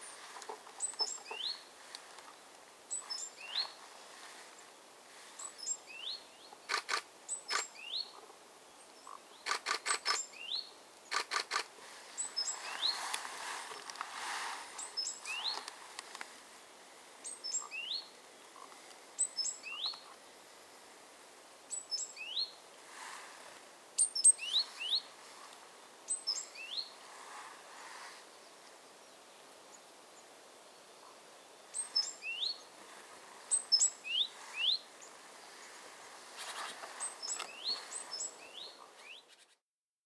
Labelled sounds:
Great Tit (Parus major)